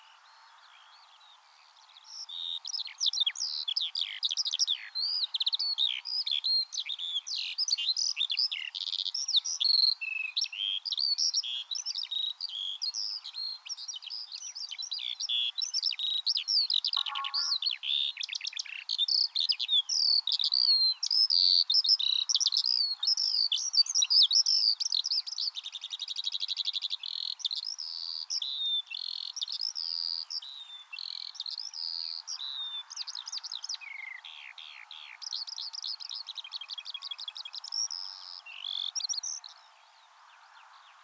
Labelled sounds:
Eurasian Skylark (Alauda arvensis)
- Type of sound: song
- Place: Réserve du GONm (near Saint-Sylvain), Calvados, Normandy, France
- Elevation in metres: 60
- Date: 2024-04-12 09:26